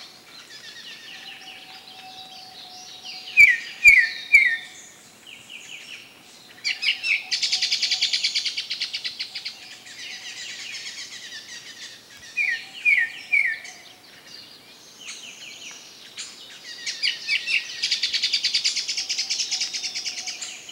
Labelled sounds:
Red-crowned Ant Tanager (Habia rubica)